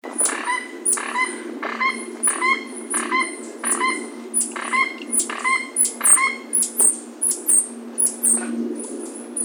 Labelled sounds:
Plate-billed Mountain Toucan (Andigena laminirostris)
- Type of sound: song
- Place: Bellavista-Mindo road, Pichincha, Ecuador
- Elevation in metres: 1900
- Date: 2014-07-04 08:00